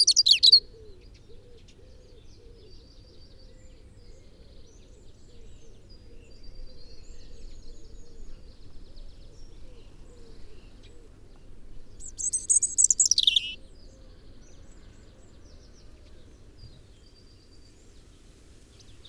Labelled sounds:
European Robin (Erithacus rubecula)